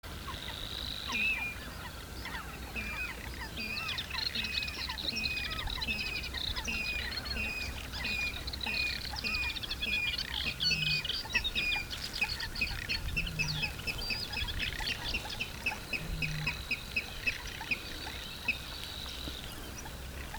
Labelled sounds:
Water Rail (Rallus aquaticus)
- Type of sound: song
- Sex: male
- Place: Apanasenkovskiy rayon, Stavropolskiy kray, Russian Federation
- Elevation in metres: 10
- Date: 2017-04-14 06:00